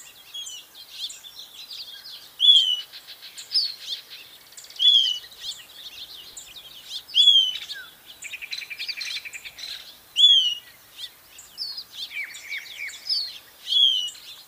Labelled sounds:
Say's Phoebe (Sayornis saya)